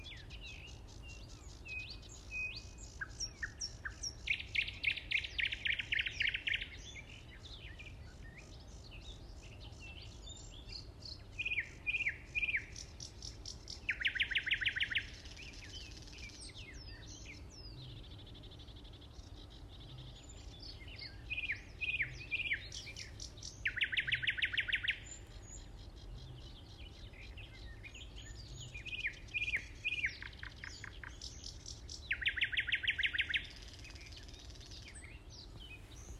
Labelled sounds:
Thrush Nightingale (Luscinia luscinia)
- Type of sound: song
- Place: Hammarö Municipality, Värmlands län, Sweden
- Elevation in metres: 50
- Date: 2020-05-15 04:10